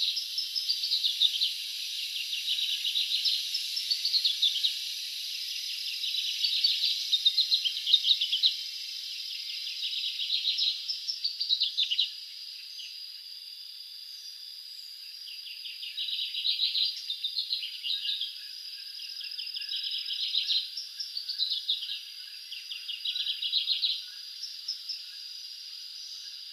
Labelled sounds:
Two-banded Warbler (Myiothlypis bivittata)